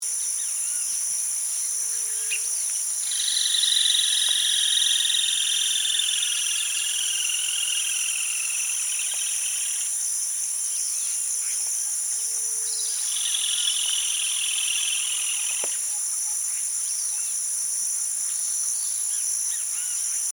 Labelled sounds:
Rufous-sided Crake (Laterallus melanophaius)
- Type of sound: call
- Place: Reserva Ecológica de Guapi Açu (REGUA), RJ, Brazil
- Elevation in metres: 30
- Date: 2017-11-04 17:30
- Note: About 15ft away in tall marsh grass on edge of a wetland